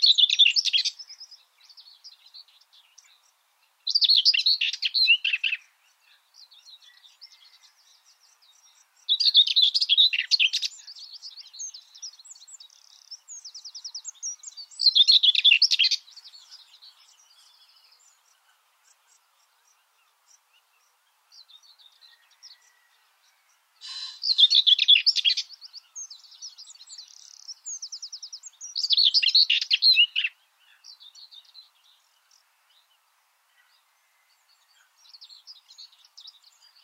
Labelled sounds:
Common Whitethroat (Curruca communis)
- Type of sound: song